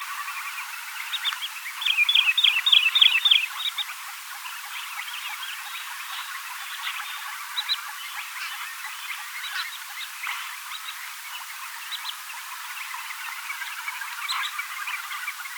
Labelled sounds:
Wood Sandpiper (Tringa glareola)
- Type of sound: call, song
- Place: Biebrza Marshes, Dluga Luka, Poland
- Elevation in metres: 100
- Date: 2013-04-25 20:40
- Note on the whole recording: birds calling and (twice) singing